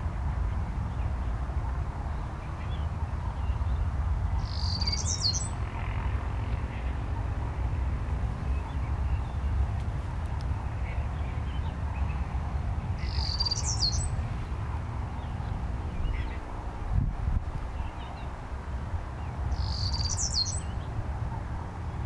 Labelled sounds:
Cinnamon-breasted Bunting (Emberiza tahapisi)
- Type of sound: call